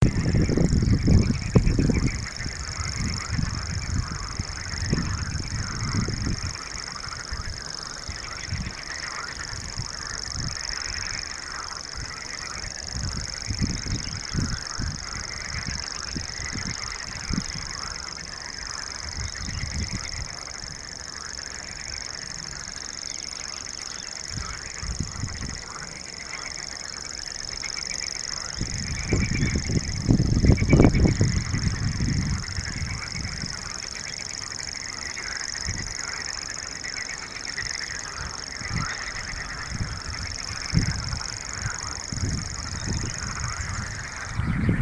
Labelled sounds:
Common Grasshopper Warbler (Locustella naevia)
- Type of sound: call
- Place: Jerichower Land (near Lostau), Sachsen-Anhalt, Germany
- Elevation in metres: 40
- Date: 2015-05-06 11:00